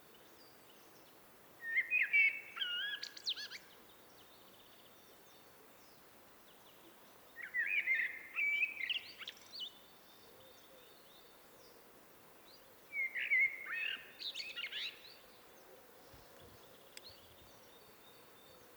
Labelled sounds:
Common Blackbird (Turdus merula)
- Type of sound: song